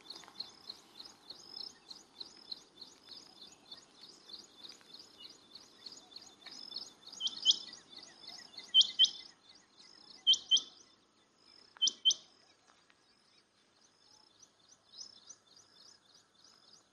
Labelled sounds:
Rain Quail (Coturnix coromandelica)
- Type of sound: call